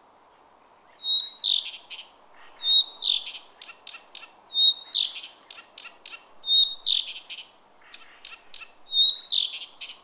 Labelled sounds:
Blyth's Reed Warbler (Acrocephalus dumetorum)